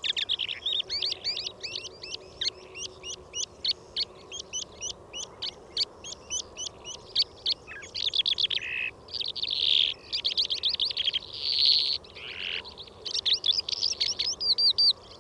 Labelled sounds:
Calandra Lark (Melanocorypha calandra)